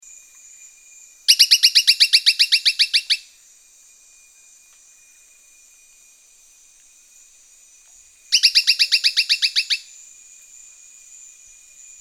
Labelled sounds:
Tschudi's Woodcreeper (Xiphorhynchus chunchotambo)
- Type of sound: call
- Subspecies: napensis
- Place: Napo Wildlife Center, Orellana, Ecuador
- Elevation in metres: 250
- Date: 2012-01-29 11:00